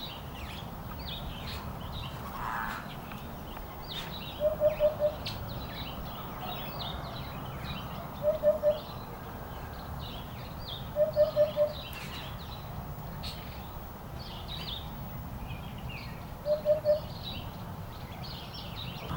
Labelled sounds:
African Hoopoe (Upupa africana)
- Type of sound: call